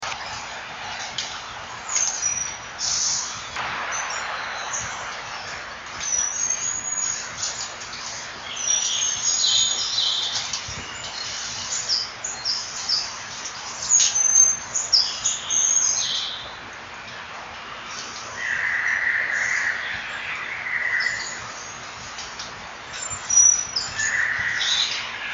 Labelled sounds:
Small Niltava (Niltava macgrigoriae)
- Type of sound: call, song
- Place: Namdapha, India
- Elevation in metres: 3200
- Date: 2005-01-15 10:30
- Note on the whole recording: White-crested Laughingthrush (distant), White-hooded Babbler (latter part, very close)